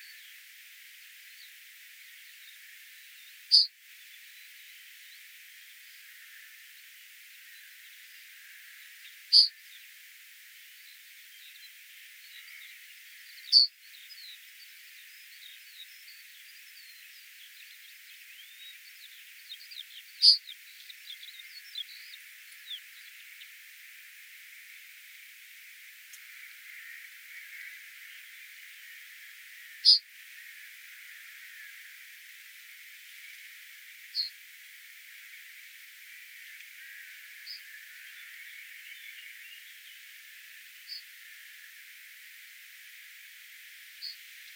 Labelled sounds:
Yellowhammer (Emberiza citrinella)
- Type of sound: call